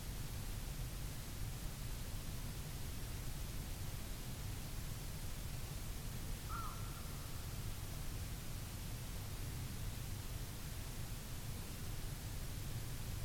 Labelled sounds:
Eurasian Bittern (Botaurus stellaris)
- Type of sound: nocturnal flight call
- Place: Arrondissement de Rambouillet (near Saint-Léger-en-Yvelines), Yvelines, Île-de-France, France
- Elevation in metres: 170
- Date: 2021-11-06 02:00